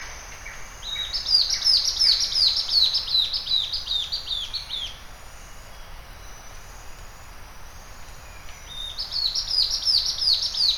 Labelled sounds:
Spot-backed Antbird (Hylophylax naevius)
- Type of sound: song
- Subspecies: ochraceus
- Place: Carajás, Aguas Claras area, Pará, Brazil
- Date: 2005-01-13 07:15
- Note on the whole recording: ID certainty 100%. (Archiv. tape 353 side A track 23 seq. A)